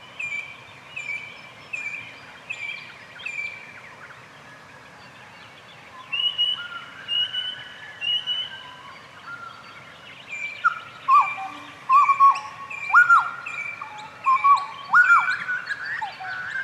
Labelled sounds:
Noisy Miner (Manorina melanocephala)
- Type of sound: dawn song